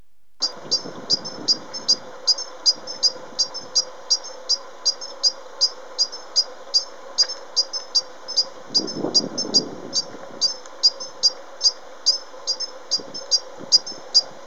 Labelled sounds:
Broad-tailed Grassbird (Schoenicola platyurus)
- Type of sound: feeding
- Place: Ponmudi, Thiruvananthapuram, India
- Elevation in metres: 1050
- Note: Ponmudi, Thiruvananthapuram